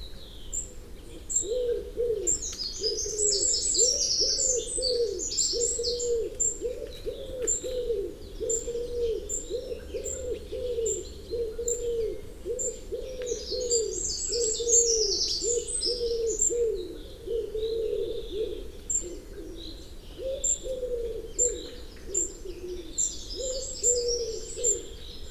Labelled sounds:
Spotted Flycatcher (Muscicapa striata)
- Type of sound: call